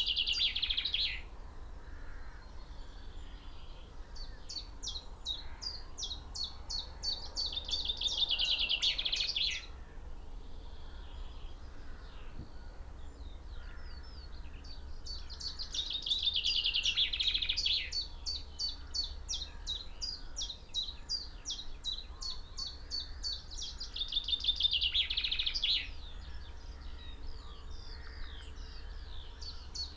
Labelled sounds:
Carrion Crow (Corvus corone)